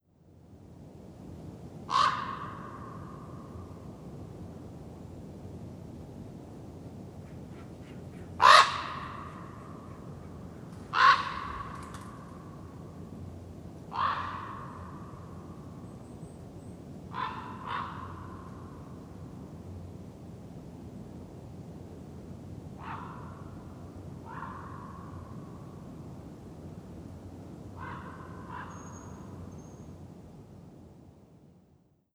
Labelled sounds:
Northern Raven (Corvus corax)
- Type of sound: call
- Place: Bådahällan, Umeå Municipality, Västerbotten County, Sweden
- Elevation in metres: 0
- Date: 2023-01-23 13:00